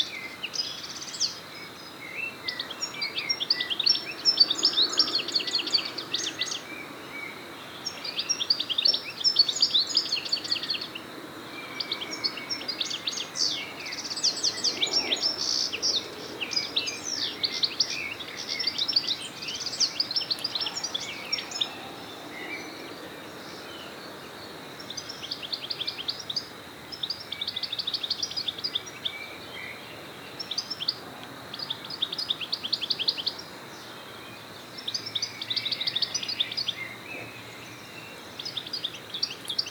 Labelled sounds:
European Goldfinch (Carduelis carduelis)
- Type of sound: song